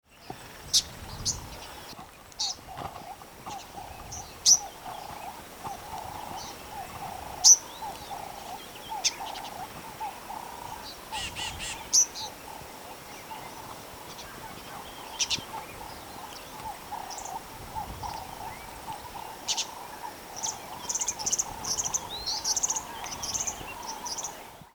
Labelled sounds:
Speckle-fronted Weaver (Sporopipes frontalis)
- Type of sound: call, flight call
- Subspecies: emini
- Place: Lukenya, Kenya
- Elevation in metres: 1800
- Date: 2017-04-03 17:50